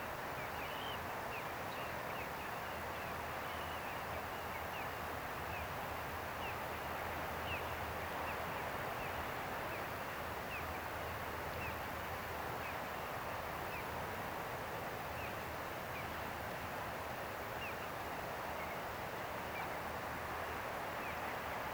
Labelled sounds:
Ruddy Turnstone (Arenaria interpres)
- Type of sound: flight call, nocturnal flight call
- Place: Ouessant, Finistère, Bretagne, France
- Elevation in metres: 30
- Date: 2020-08-16 01:00